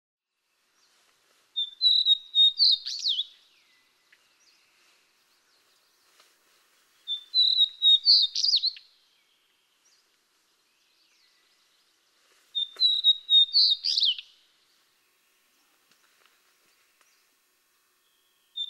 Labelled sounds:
White-bellied Redstart (Luscinia phaenicuroides)
- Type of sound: song
- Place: Beishan National Forest Park, Qinghai, China
- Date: 2019-07-07 07:00